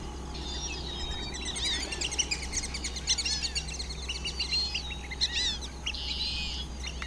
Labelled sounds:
Black-bellied Whistling Duck (Dendrocygna autumnalis)
- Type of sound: call
- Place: Chalkley Road, Cameron Parish, Louisiana, United States
- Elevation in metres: 0
- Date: 2016-05-14 18:00